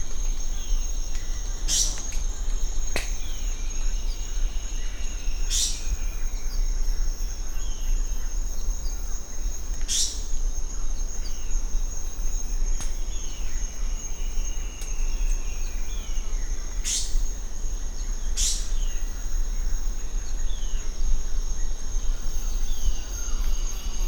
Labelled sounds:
Black-cheeked Gnateater (Conopophaga melanops)
- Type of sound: call
- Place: Macarani, Bahia, Brazil
- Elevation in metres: 320
- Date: 2016-09-25 17:30